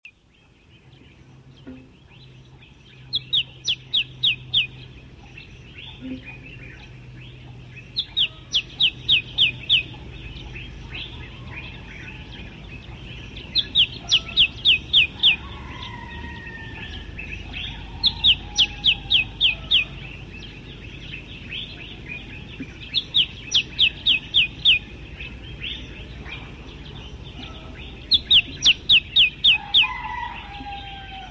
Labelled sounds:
Splendid Sunbird (Cinnyris coccinigastrus)
- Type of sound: song
- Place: Lower Hill, University of Ghana, Legon, Ghana